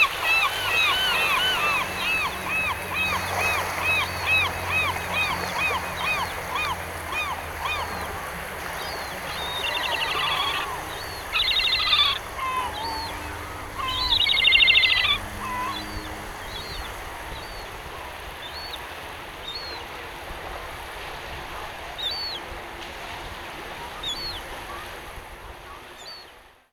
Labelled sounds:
Glaucous-winged Gull (Larus glaucescens)
- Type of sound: call